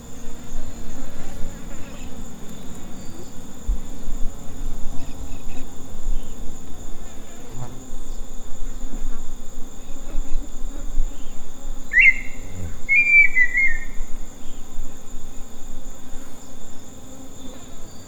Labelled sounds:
Red-winged Tinamou (Rhynchotus rufescens)
- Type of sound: song